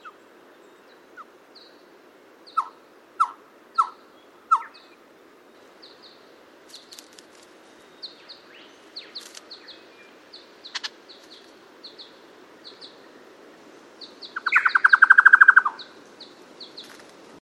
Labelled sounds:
Yellow-throated Honeyeater (Nesoptilotis flavicollis)